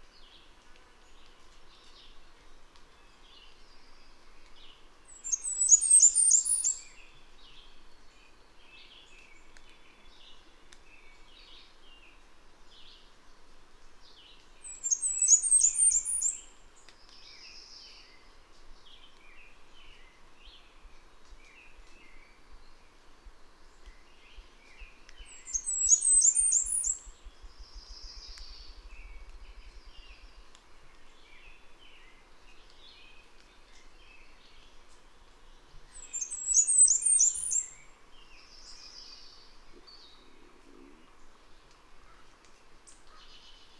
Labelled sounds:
Blackburnian Warbler (Setophaga fusca)
- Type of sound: song